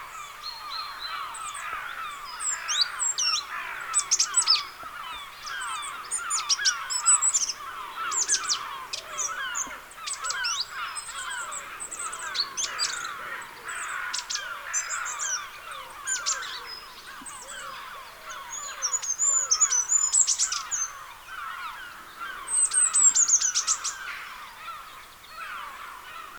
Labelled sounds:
Goldcrest (Regulus regulus)
- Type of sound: song